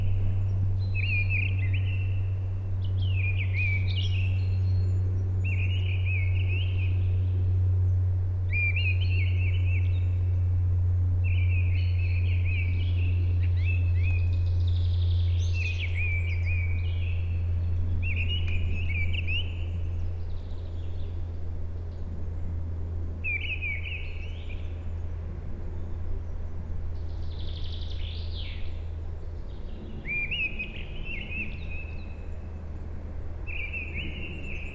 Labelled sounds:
Mistle Thrush (Turdus viscivorus)
- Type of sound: song
- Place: SAMREE Route de Dochamps (near La Roche-en-Ardenne), Luxembourg, Région Wallonne, Belgium
- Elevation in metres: 550
- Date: 2023-03-17 10:00